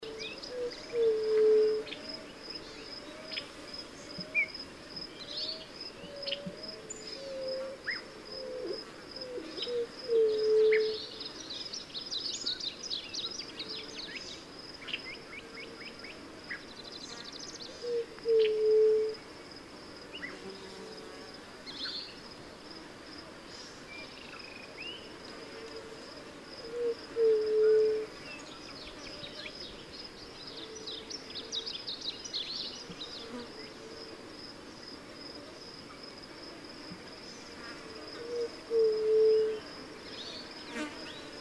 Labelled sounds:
White-tipped Dove (Leptotila verreauxi)
- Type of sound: song
- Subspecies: angelica
- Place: Road to Santa Rosa at km 243 on Hwy 16, Sonora, Mexico
- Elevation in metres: 800
- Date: 2013-08-17 08:42